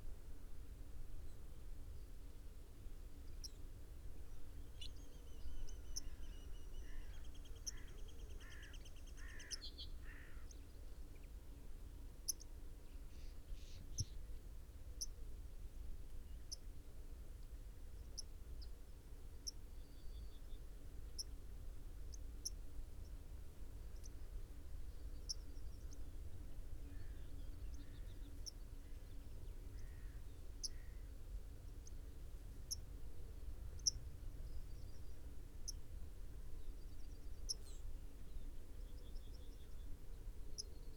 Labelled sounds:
Corn Bunting (Emberiza calandra)
- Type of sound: call